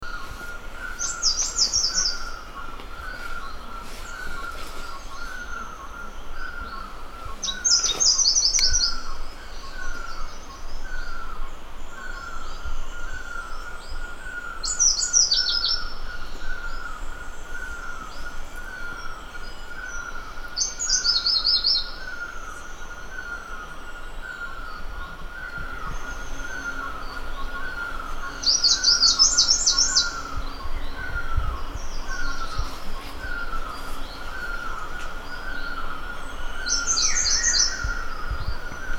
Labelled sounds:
Grey-cheeked Warbler (Phylloscopus poliogenys)
- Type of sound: song
- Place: Eaglenest Wildlife Sanctuary, Arunachal Pradesh, India
- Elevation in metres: 1300
- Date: 2012-04-24 07:30